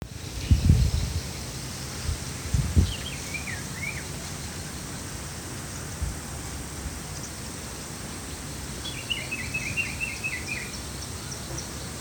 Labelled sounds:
Common Iora (Aegithina tiphia)
- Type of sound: song
- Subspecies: horizoptera
- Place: Tambon Sai Ma, Amphoe Mueang Nonthaburi, Chang Wat Nonthaburi, Thailand
- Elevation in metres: 10
- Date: 2018-02-01 15:30